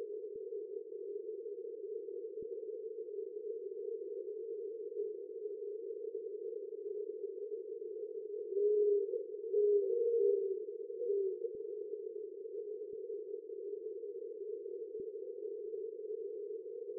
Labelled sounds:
Eared Dove (Zenaida auriculata)
- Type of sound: song